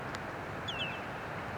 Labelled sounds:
Common Redshank (Tringa totanus)
- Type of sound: nocturnal flight call
- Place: Cost ar Reun, Ouessant, Finistère, Bretagne, France
- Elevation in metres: 20
- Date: 2019-09-22 02:00